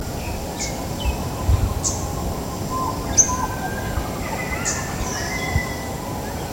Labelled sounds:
Red-capped Flowerpecker (Dicaeum geelvinkianum)
- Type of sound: song
- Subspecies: mysoriense
- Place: Biak, West Papua, Indonesia
- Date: 1997-01-16 11:27